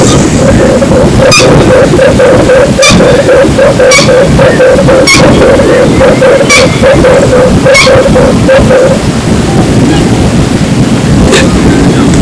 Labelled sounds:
Red Collared Dove (Streptopelia tranquebarica)
- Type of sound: song
- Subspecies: humilis
- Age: adult
- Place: พื้นที่อนุรักษ์บ้านปากทะเล (near Tambon Pak Tale), Amphoe Ban Laem, Chang Wat Phetchaburi, Thailand
- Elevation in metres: 0
- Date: 2024-03-10 06:00